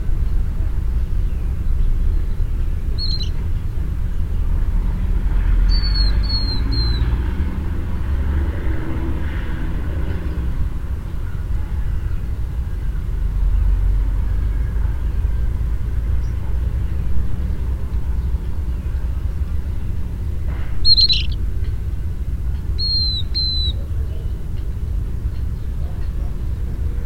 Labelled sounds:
Northern Beardless Tyrannulet (Camptostoma imberbe)
- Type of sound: song